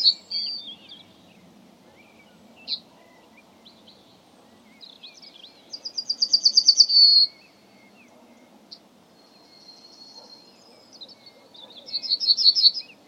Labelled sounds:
Yellowhammer (Emberiza citrinella)